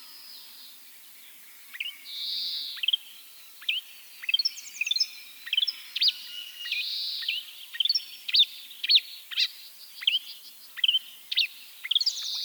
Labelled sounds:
Marsh Warbler (Acrocephalus palustris)
- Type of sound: song